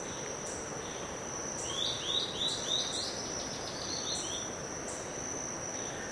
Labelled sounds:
Bicolored Antbird (Gymnopithys bicolor)
- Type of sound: song
- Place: Omega Lodge, El Naranjo, La Ceiba, Honduras
- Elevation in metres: 220
- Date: 2017-04-02 07:30